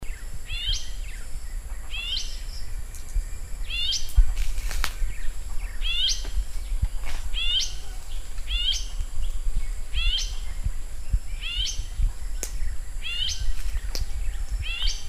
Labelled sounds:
Olive Bulbul (Iole viridescens)
- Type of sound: call
- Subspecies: cinnamomeoventris
- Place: Kaeng Krachan National Park, Tambon Huai Mae Priang, Amphoe Kaeng Krachan, Chang Wat Phetchaburi, Thailand
- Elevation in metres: 950
- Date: 2012-06-12 16:00